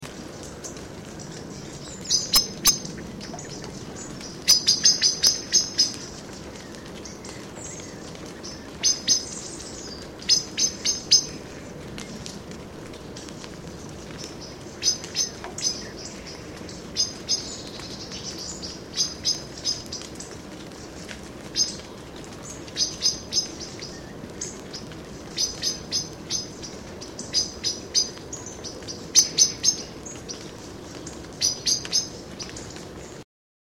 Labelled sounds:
Common Blackbird (Turdus merula)
- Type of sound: call
- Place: Meyzieu, Rhône, Auvergne-Rhône-Alpes, France
- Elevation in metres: 190
- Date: 2018-02-14 10:00